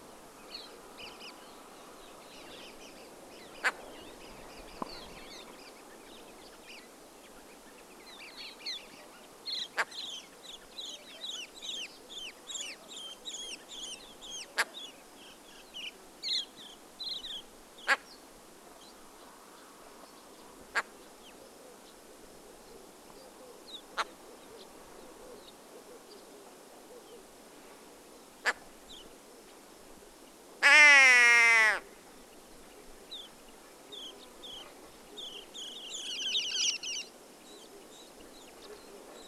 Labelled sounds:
White-bellied Go-away-bird (Crinifer leucogaster)
- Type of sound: call